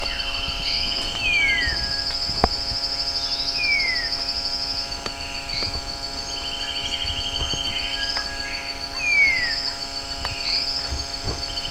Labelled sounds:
Slaty-capped Shrike-Vireo (Vireolanius leucotis)
- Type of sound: song
- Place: Novo Repartimento, Pará, Brazil
- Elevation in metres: 130
- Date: 2018-01-21 08:00